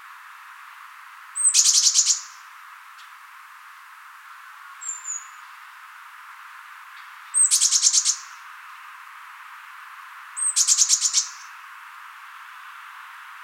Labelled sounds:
Eurasian Blue Tit (Cyanistes caeruleus)
- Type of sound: call